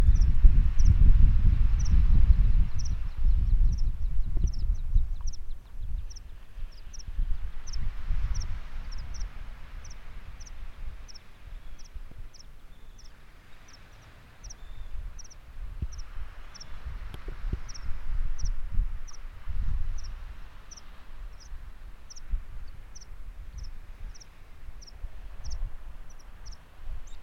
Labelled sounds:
Meadow Pipit (Anthus pratensis)
- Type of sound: alarm call
- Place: Kilmory, Isle of Rum, Scotland, United Kingdom
- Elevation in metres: 10
- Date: 2021-06-18 11:30